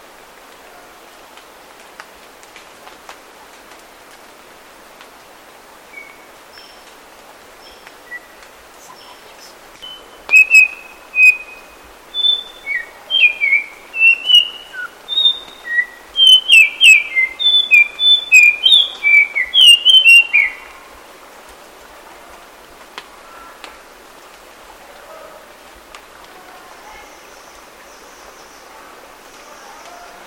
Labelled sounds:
White-browed Shortwing (Brachypteryx montana)
- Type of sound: song